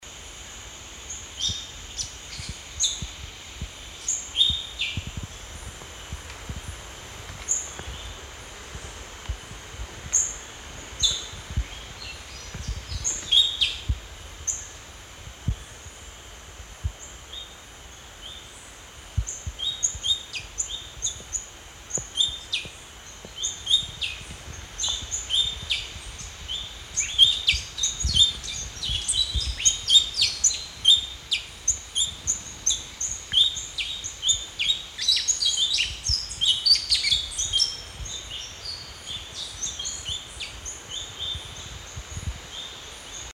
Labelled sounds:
Orange-throated Tanager (Wetmorethraupis sterrhopteron)
- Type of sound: call, song
- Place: Zamora-Chinchipe: 1-2 km W Shaimi, Nangaritza Valley, Ecuador
- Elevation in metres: 1025
- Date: 2007-03-31 10:08